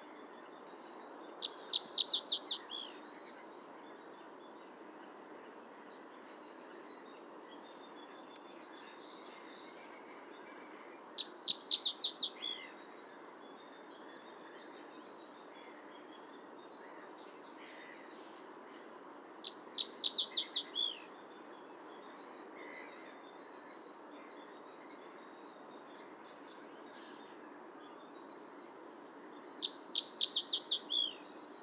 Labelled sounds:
Common Reed Bunting (Emberiza schoeniclus)
- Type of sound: song